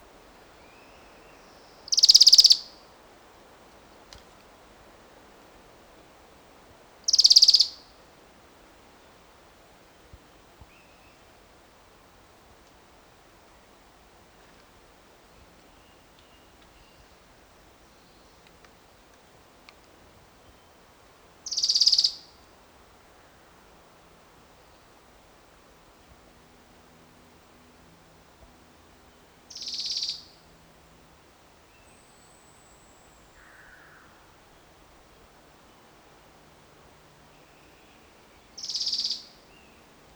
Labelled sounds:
Thorn-tailed Rayadito (Aphrastura spinicauda)
- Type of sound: alarm call
- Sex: male
- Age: adult
- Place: Contulmo, Arauco, Bío Bío, Chile
- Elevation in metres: 120
- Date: 2013-11-10 12:30